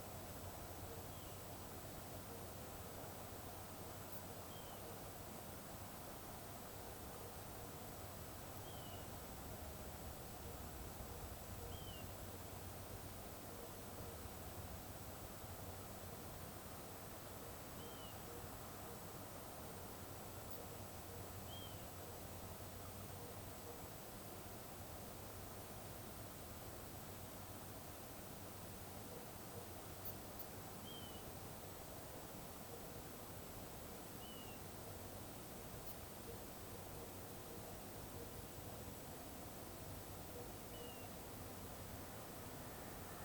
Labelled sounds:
European Golden Plover (Pluvialis apricaria)
- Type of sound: nocturnal flight call
- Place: Sant'Agata bolognese, Città Metropolitana di Bologna, Emilia-Romagna, Italy
- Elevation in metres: 20
- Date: 2020-12-20 06:30